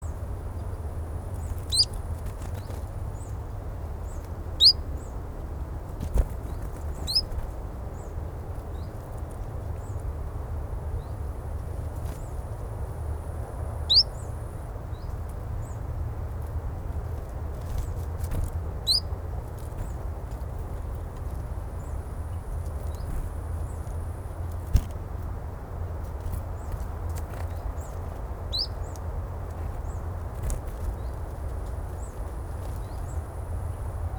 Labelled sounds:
Common Chiffchaff (Phylloscopus collybita)
- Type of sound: call
- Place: Cheboksary, gorod Cheboksary, Республика Чувашская - Чувашия, Russian Federation
- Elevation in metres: 190
- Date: 2013-09-03 14:30